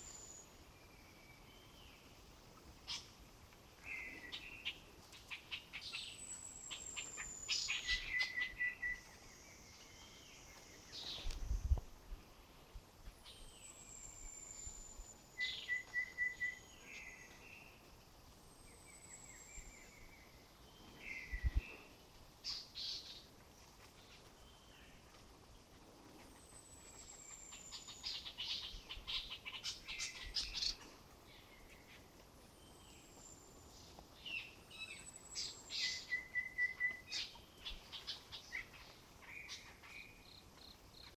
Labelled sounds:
Rufous-fronted Babbler (Cyanoderma rufifrons)
- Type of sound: song